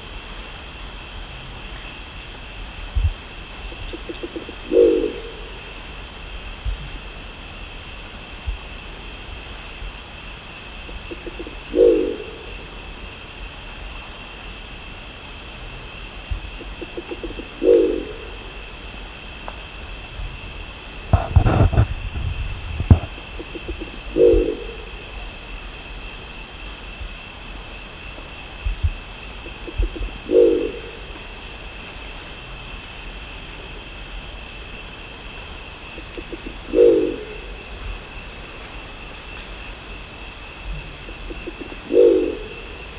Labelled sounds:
Crested Owl (Lophostrix cristata)
- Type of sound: call